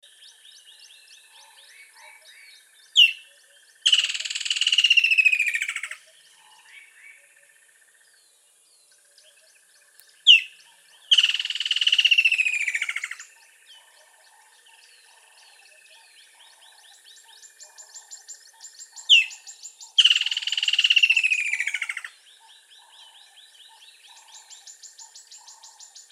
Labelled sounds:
Woodland Kingfisher (Halcyon senegalensis)
- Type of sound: call
- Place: Mmabolela Reserve, Limpopo, South Africa
- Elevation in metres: 750
- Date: 2014-11-28 07:00
- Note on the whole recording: Recorded in gallery forest along a dry river bed on the Limpopo River. This is part of a 17 hour long recording session where the mics were left in the river bed and I was about 5-10km at the homestead in the reserve